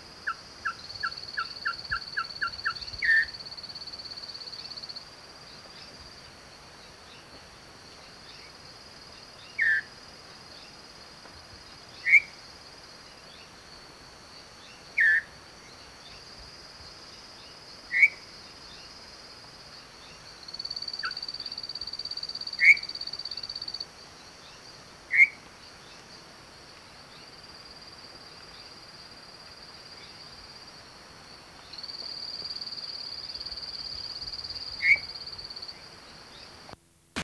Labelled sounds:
Black-striped Sparrow (Arremonops conirostris)
- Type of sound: song